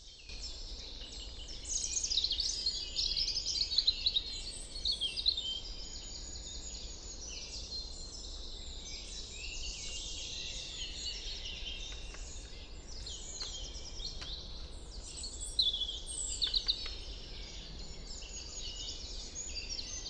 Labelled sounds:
European Robin (Erithacus rubecula)
- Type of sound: song
- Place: Valle du Gesvres entre pont de Massigné y Pont de Forges, La Chapelle-sur-Erdre, Loire-Atlantique, Pays de la Loire, France
- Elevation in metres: 10
- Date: 2022-05-03 07:49